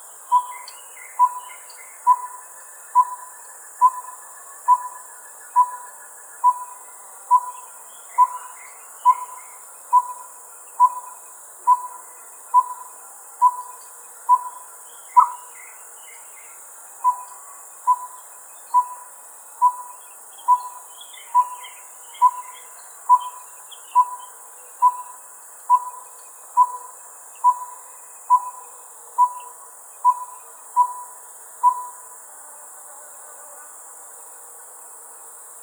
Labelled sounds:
Red-rumped Tinkerbird (Pogoniulus atroflavus)
- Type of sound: song